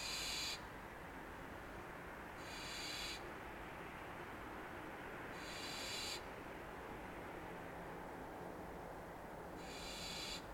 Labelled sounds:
Western Barn Owl (Tyto alba)